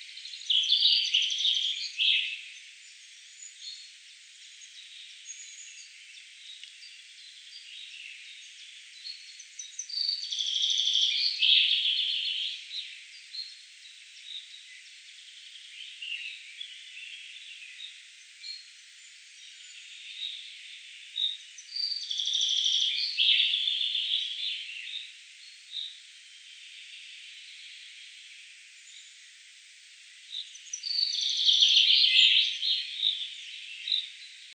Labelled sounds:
Common Chaffinch (Fringilla coelebs)